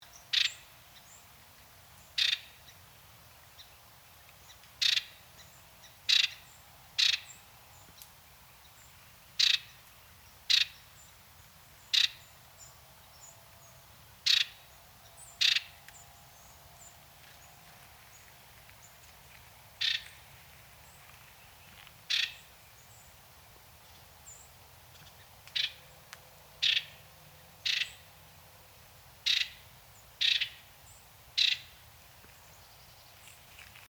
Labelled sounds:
Carolina Wren (Thryothorus ludovicianus)
- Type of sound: call
- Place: Occoquan Bay NWR, Prince William County, Virginia, United States
- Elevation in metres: 0
- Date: 2019-12-26 14:00
- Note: About 10m away in shrubby tangles with mixed grass understory